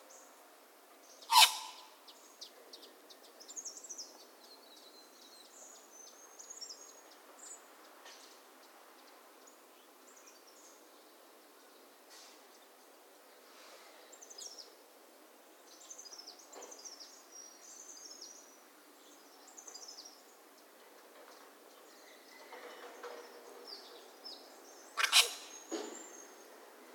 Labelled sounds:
Yellow Wattlebird (Anthochaera paradoxa)
- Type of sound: call
- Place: Alonnah, Kingborough Council, Tasmania, Australia
- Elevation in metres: 0
- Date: 2023-04-13 09:00
- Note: XC809290 was cut from this recording and made into a separate recording